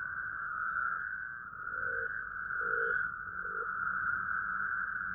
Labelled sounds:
Asian Dowitcher (Limnodromus semipalmatus)
- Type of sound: call
- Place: Bayandelger, Töv, Mongolia
- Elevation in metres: 1300
- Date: 2023-05-22 22:38